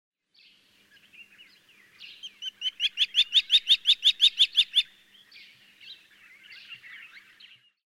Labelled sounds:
Gabar Goshawk (Micronisus gabar)
- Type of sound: call
- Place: Roy's Rest Camp, Namibia
- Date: 2016-11-22 7:30